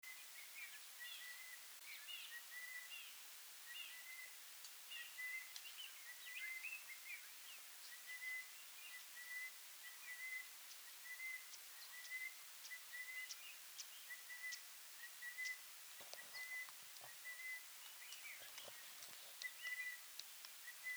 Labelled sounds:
Angolan Cave Chat (Cossypha ansorgei)
- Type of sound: call
- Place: Kunene Region, Namibia
- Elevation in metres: 750
- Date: 2016-09-17 09:30